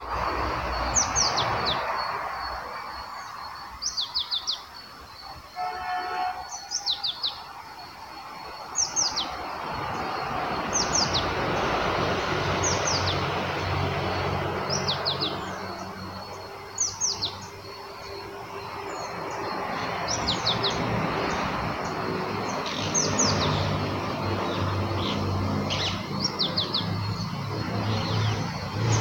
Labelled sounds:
Cinereous Tit (Parus cinereus)
- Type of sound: song
- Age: adult
- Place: Bengaluru, Bangalore Urban, Karnataka, India
- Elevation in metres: 950
- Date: 2021-10-20 06:30